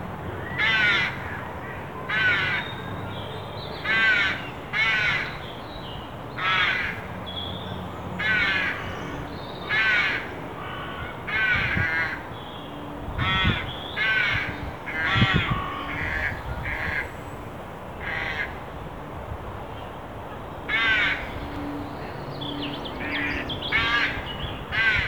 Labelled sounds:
Rook (Corvus frugilegus)